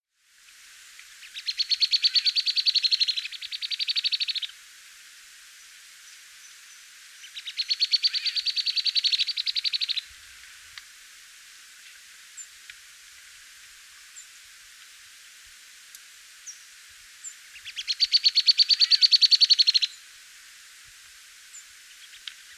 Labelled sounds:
Canyon Canastero (Asthenes pudibunda)
- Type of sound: song
- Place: Santa Eulalia Valley, Lima, Peru
- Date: 2008-08-10 06:20
- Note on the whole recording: ID certainty 100%. (Archiv. tape 539 side A track 119 seq. C)